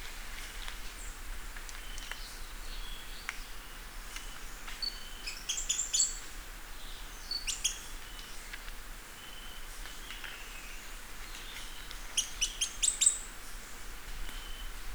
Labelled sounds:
Flavescent Flycatcher (Myiophobus flavicans)
- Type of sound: song